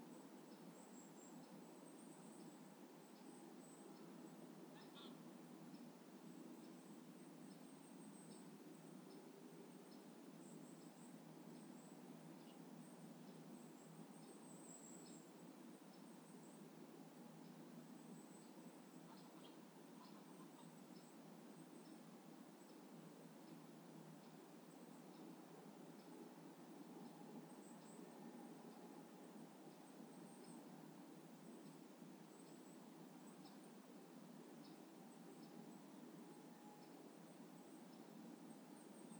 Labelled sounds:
Goldcrest (Regulus regulus)
- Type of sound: call